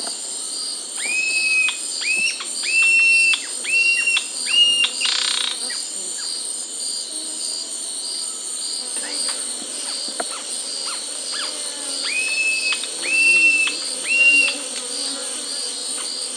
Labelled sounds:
Blue-necked Jacamar (Galbula cyanicollis)
- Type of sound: call, subsong
- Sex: female, male
- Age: adult
- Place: Nueva Esperanza, Federico Roman, Pando Department, Bolivia
- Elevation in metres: 180
- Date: 2021-08-26 16:28
- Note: The were two birds